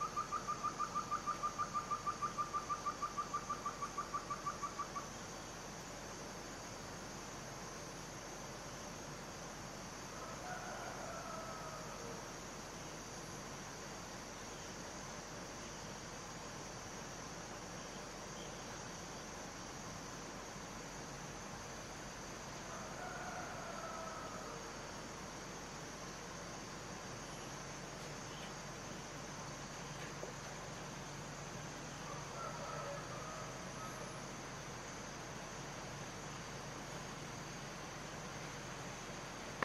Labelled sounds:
Pacific Pygmy Owl (Glaucidium peruanum)
- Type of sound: song